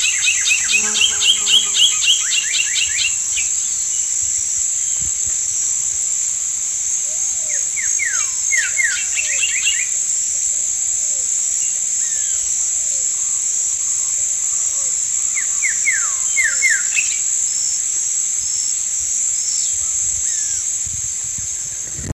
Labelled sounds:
Blue-grey Saltator (Saltator coerulescens)